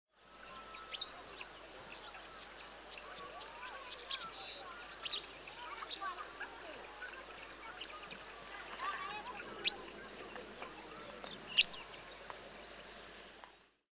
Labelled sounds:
Cape Wagtail (Motacilla capensis)
- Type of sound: call
- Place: Chabilikila area, Luapula province, Zambia
- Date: 2016-09-17 16:30